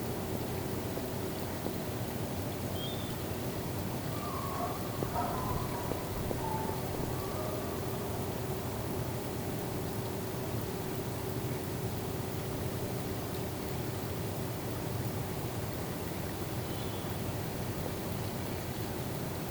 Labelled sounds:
Water Rail (Rallus aquaticus)
- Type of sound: nocturnal flight call
- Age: adult
- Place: Great Britain (near Sheffield), South Yorkshire, England, United Kingdom
- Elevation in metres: 100
- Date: 2020-05-08 00:25
- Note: nocmig recording, two calls, one faint suggesting bird was in flight. Would have thought it was a late date for a migrant